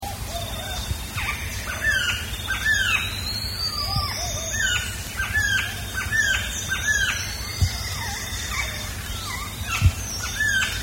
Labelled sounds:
Crested Quetzal (Pharomachrus antisianus)
- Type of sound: call
- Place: Laguna Carachupa, Cordillera Mosetenes, Cochabamba 1200 -, Bolivia
- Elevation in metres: 1600
- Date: 2003-09-13 6:45